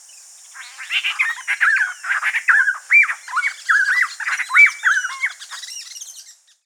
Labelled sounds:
Rufous-backed Wren (Campylorhynchus capistratus)
- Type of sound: song
- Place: La Ensenada Lodge, Puntarenas, Costa Rica
- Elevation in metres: 20
- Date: 2022-04-24 08:30